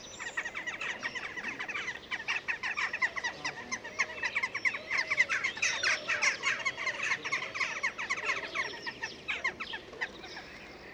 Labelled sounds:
Western Jackdaw (Coloeus monedula)
- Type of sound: call
- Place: Arrondissement de Rouen (near Rives-en-Seine), Seine-Maritime, Normandie, France
- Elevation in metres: 10
- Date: 2022-05-20 21:00